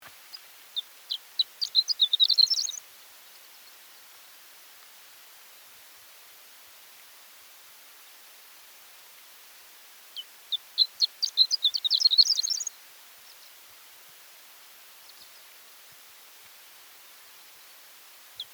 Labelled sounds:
Horned Lark (Eremophila alpestris)
- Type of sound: song
- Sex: male
- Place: Lincoln County, Nevada, United States
- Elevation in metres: 1400
- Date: 2019-06-07 06:00
- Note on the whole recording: About 40m away in low saltbush in a playa